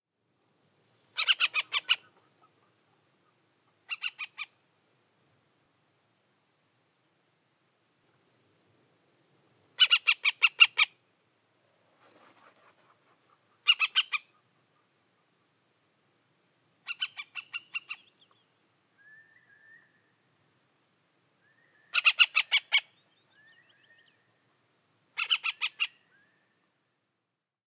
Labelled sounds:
Hen Harrier (Circus cyaneus)
- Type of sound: alarm call
- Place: Gransjön, Vilhelmina Municipality, Västerbotten County, Sweden
- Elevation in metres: 550
- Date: 2022-06-07 16:00